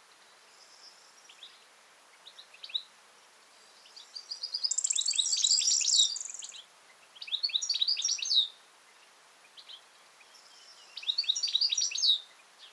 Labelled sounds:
European Goldfinch (Carduelis carduelis)